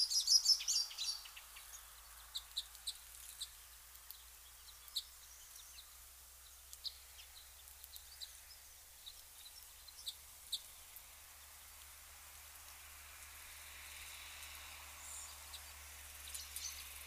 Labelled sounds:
Red Crossbill (Loxia curvirostra)